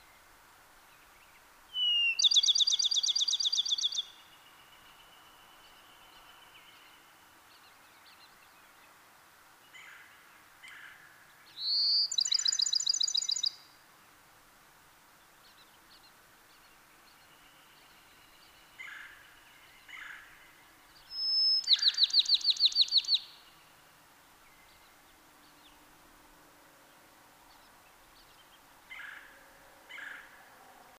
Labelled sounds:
Bachman's Sparrow (Peucaea aestivalis)
- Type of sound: song